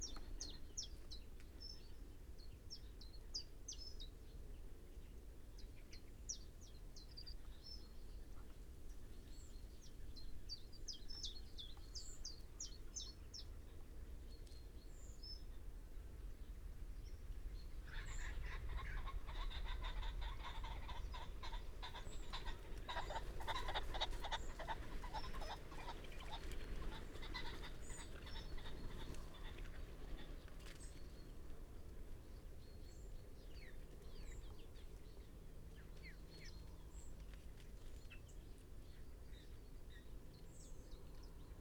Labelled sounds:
Common Chiffchaff (Phylloscopus collybita)
- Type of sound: song
- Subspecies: collybita
- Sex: male
- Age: adult
- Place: Ryedale District, (near West Lutton), North Yorkshire, England, United Kingdom
- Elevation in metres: 90
- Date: 2020-10-11 07:19
- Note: Chiffchaff song ... dpa 4060s in parabolic to MixPre3 ... not edited ... background noise